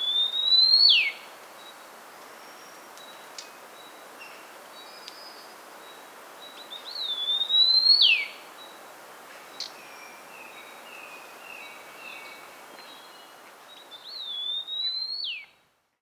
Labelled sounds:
Sunda Bush Warbler (Horornis vulcanius)
- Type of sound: song